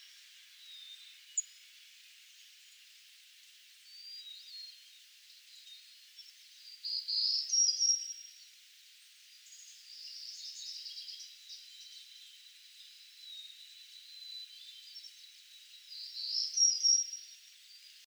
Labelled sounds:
Townsend's Warbler (Setophaga townsendi)
- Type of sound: song